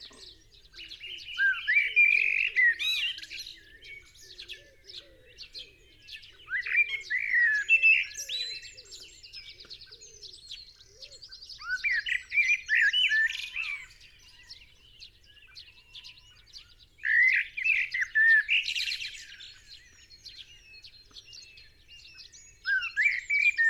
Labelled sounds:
Common Blackbird (Turdus merula)
- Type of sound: song